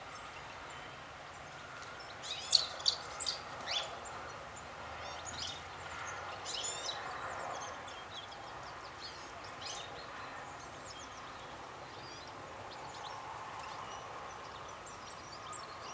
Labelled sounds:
Eurasian Crag Martin (Ptyonoprogne rupestris)
- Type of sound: flight call